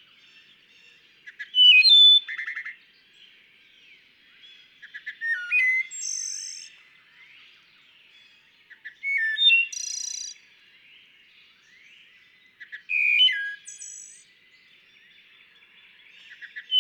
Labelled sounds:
Wood Thrush (Hylocichla mustelina)
- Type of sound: dawn song